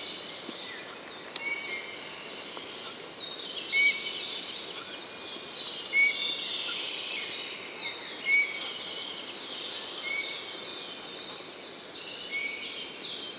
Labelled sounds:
Eurasian Bullfinch (Pyrrhula pyrrhula)
- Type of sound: call